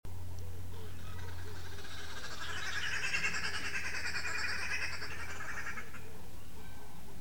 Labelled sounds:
Green Wood Hoopoe (Phoeniculus purpureus)
- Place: Lake Chivero Recreational Park, Zimbabwe
- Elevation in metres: 1650
- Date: 1986-06-21
- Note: Thought this could have been the inspiration to all those Kookaburra calls in Tarzan movies. Recorded at Lake Chivero Recreational Park (then called Lake McIlwaine Game Park)